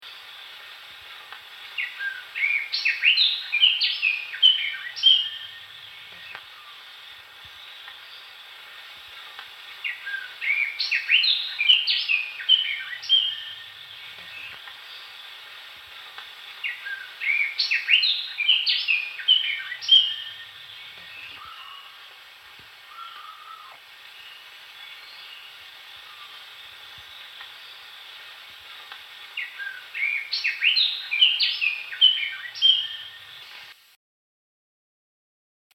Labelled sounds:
Annam Limestone Babbler (Gypsophila annamensis)
- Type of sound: song
- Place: Cuc Phuong, Vietnam